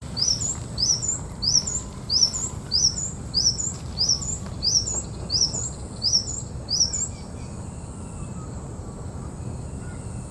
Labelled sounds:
White-browed Scrubwren (Sericornis frontalis)
- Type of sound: song
- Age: adult
- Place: Oxley Creek Common (near Rocklea), Brisbane City, Queensland, Australia
- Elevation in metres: 10
- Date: 2021-03-12 08:00
- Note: Fairly short burst of song. No modifications